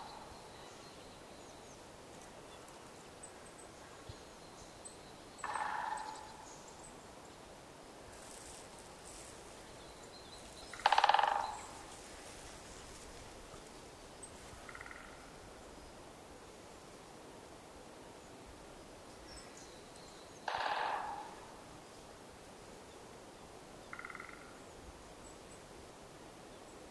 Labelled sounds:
Great Spotted Woodpecker (Dendrocopos major)
- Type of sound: drumming